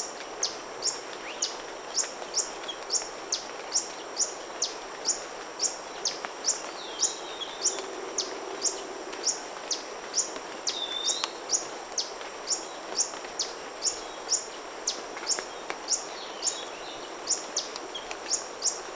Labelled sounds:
Van Hasselt's Sunbird (Leptocoma brasiliana)
- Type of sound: song